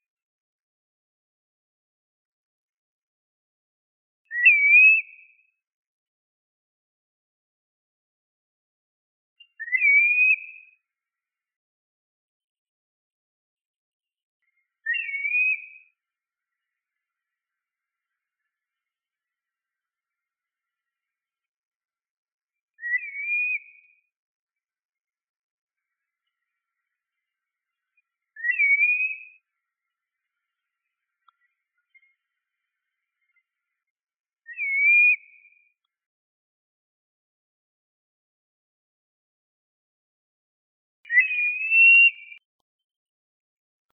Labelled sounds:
Grey Plover (Pluvialis squatarola)
- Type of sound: flight call